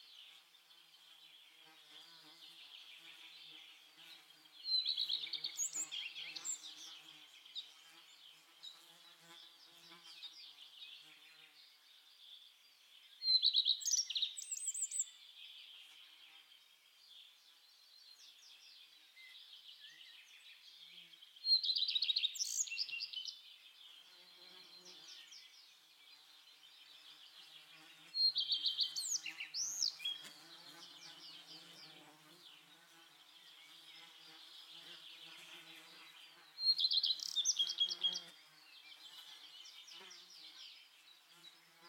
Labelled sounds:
Common Redstart (Phoenicurus phoenicurus)
- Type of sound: song